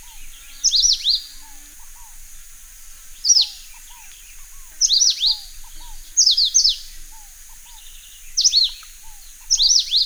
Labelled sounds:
Coal-crested Finch (Charitospiza eucosma)
- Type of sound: canto